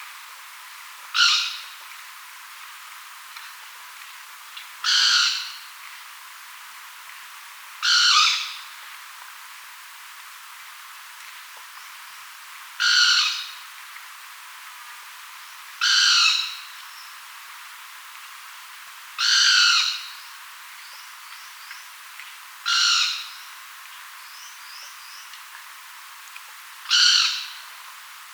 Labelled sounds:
Great Barbet (Psilopogon virens)
- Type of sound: call
- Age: adult
- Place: Lower Dibang Valley (near Chimri), East Division, Arunachal Pradesh, India
- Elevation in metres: 1400
- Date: 2024-02-08 07:00